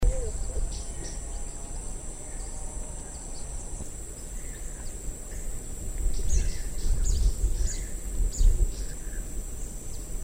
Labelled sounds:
Scarlet-thighed Dacnis (Dacnis venusta)
- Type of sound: call, song
- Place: Bahía Solano, Choco, Colombia
- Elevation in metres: 20
- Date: 2012-11-22 06:30